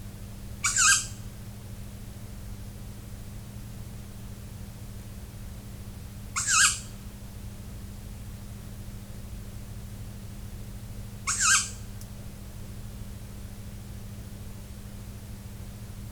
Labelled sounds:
Tawny Owl (Strix aluco)
- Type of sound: begging call